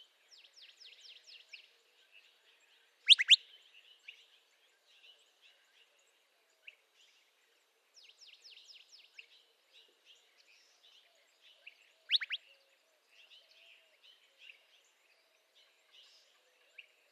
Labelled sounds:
Curve-billed Thrasher (Toxostoma curvirostre)
- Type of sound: call